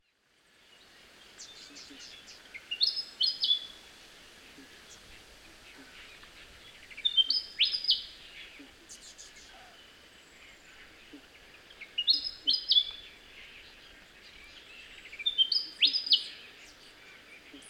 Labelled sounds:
Willie Wagtail (Rhipidura leucophrys)
- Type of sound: song
- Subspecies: leucophrys
- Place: Bimbi, New South Wales, Australia
- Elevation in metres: 480
- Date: 2013-10-19 17:30